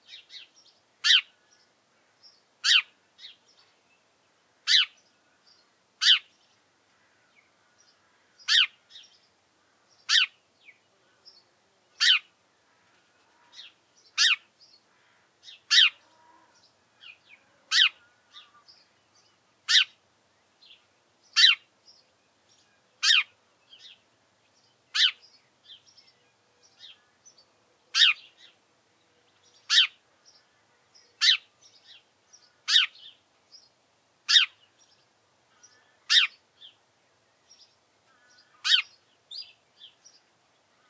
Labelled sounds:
House Sparrow (Passer domesticus)
- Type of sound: call